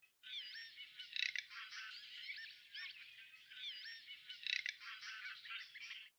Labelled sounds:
Garganey (Spatula querquedula)
- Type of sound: call
- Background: Kievit)
- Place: Uitkerkse polders, West-Vlaanderen, Belgium
- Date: 2007-04-07 12:05